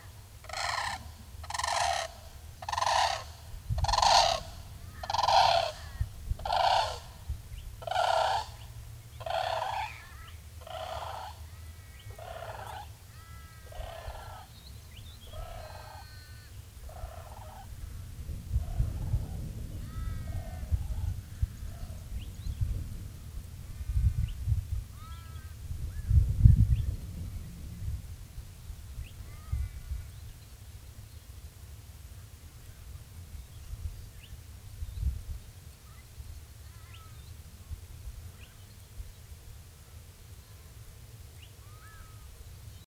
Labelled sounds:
Brolga (Antigone rubicunda)
- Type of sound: flight call